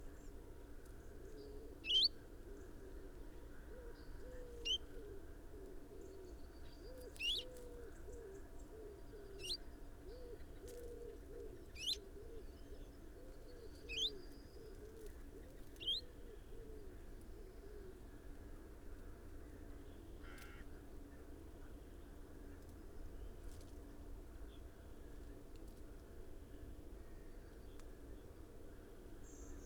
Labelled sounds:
Willow Warbler (Phylloscopus trochilus)
- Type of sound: call
- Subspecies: trochilus
- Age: adult
- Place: Ryedale District (near West Lutton), North Yorkshire, England, United Kingdom
- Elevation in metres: 100
- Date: 2020-08-03 06:00